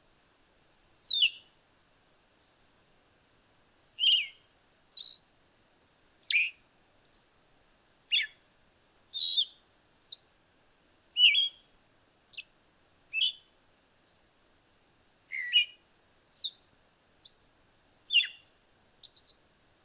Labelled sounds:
Scaly Thrush (Zoothera dauma)
- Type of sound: song